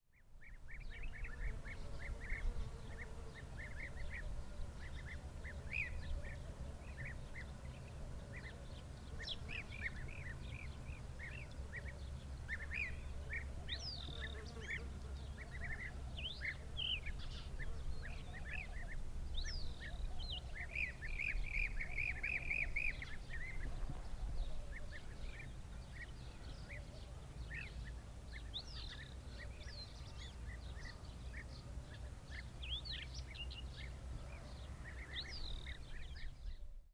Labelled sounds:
European Bee-eater (Merops apiaster)
- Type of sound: flight call
- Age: adult
- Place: Harbour Marsh, Sila, United Arab Emirates
- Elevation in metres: 10
- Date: 2021-04-23 11:00
- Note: Calls from a high-flying migrant flock, with several lower (and so louder) Blue-cheeked Bee-eaters calling intermittently, for example at 0:06, 0:13 and, in a longer burst, at 0:21. Also Rufous-tailed Scrub-Robin singing